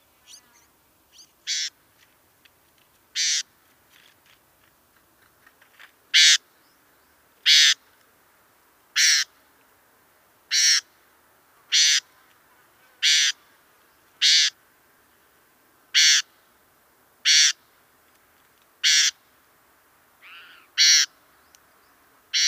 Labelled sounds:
Bewick's Wren (Thryomanes bewickii)
- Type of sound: call